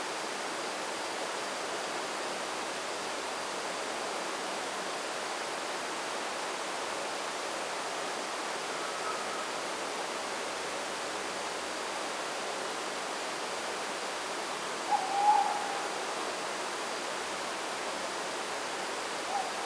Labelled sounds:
Tawny Owl (Strix aluco)
- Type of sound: song